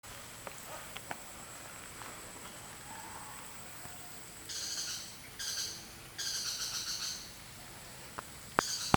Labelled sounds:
Brown Shrike (Lanius cristatus)
- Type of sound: call
- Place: Puerto Galera, Oriental Mindoro, MIMAROPA, Philippines
- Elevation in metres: 340
- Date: 2016-10-10 08:00